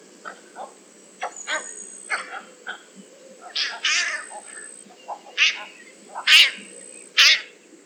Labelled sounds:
Western Cattle Egret (Bubulcus ibis)
- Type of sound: call
- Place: Lago di Perotto, Magliano in Toscana, Grosseto, Italy
- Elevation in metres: 80
- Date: 2008-07-05 09:00